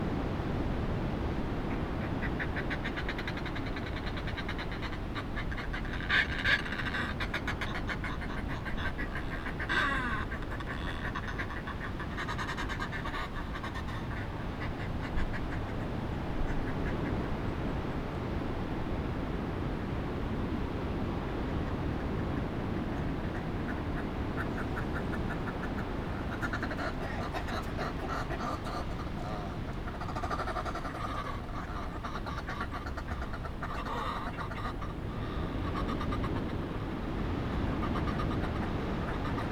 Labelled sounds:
Northern Fulmar (Fulmarus glacialis)
- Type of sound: call
- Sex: female, male
- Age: adult
- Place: Scarborough District (near Whitby), North Yorkshire, England, United Kingdom
- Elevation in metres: 10
- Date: 2020-02-21 10:15
- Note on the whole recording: Fulmar call ... DPA 4060 to Zoom H5 ... not filtered ... background noise ... lav mics clipped to sandwich box